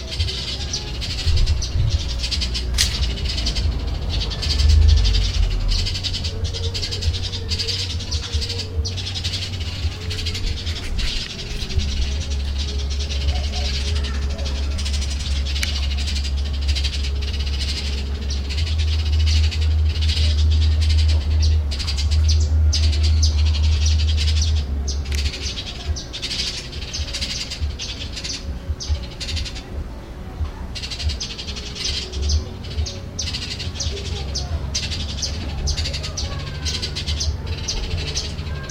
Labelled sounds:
Baltimore Oriole (Icterus galbula)
- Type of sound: alarm call